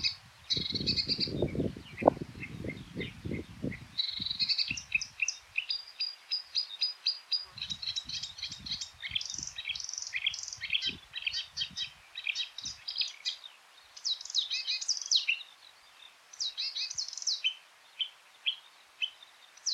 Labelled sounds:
Marsh Warbler (Acrocephalus palustris)
- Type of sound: song